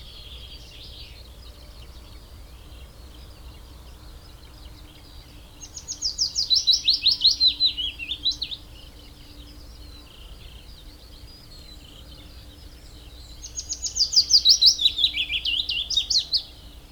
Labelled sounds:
Willow Warbler (Phylloscopus trochilus)
- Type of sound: song